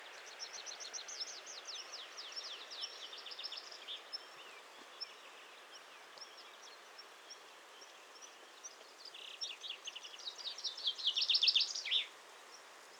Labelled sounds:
Tree Pipit (Anthus trivialis)
- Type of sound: alarm call
- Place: Le Reposoir, Haute-Savoie, Auvergne-Rhône-Alpes, France
- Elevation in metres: 1800
- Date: 2020-06-13 07:30